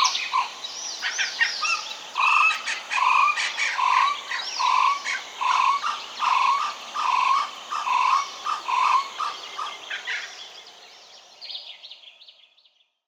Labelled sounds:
Blue-winged Kookaburra (Dacelo leachii)
- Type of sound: song